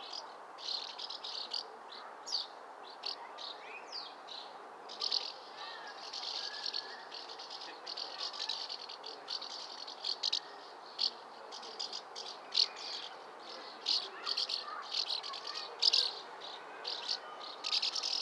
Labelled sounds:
Common House Martin (Delichon urbicum)
- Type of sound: flight call